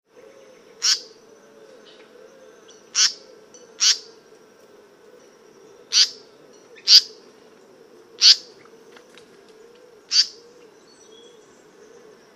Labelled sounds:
Melanesian Flycatcher (Myiagra caledonica)
- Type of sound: call
- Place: Ouvea, New Caledonia, France
- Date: 2009-06-30